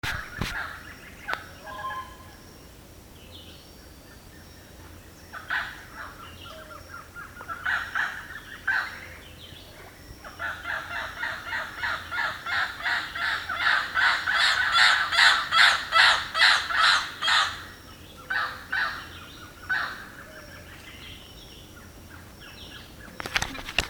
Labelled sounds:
Festive Amazon (Amazona festiva)
- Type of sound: call
- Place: vereda El Delirio, Orocue, Casanare, Colombia
- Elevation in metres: 130
- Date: 2012-02-13 09:40
- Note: Bosque de Galería